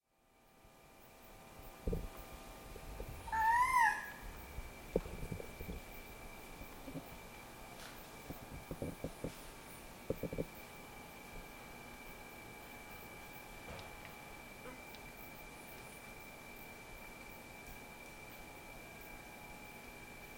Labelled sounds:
Black-banded Owl (Strix huhula)
- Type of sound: call
- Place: Cabañas San Isidro, Cosanga, Napo, Ecuador
- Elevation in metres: 2100
- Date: 2016-07-12 20:00